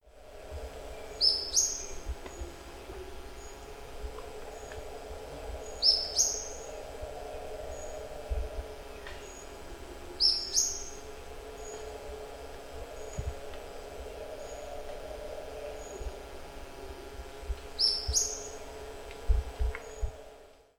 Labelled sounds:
Yellow-olive Flatbill (Tolmomyias sulphurescens)
- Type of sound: song
- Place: Reserva Biologica do Gurupi, Brazil
- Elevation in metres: 190
- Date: 2017-12-09 08:30